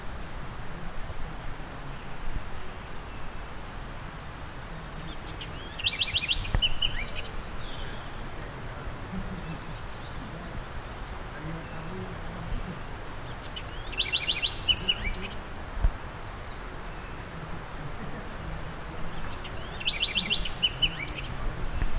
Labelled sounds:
House Wren (Troglodytes aedon)
- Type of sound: song
- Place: Cusuco National Park, Honduras
- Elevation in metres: 650
- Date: 2016-03-11 07:30
- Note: Same bird as XC338950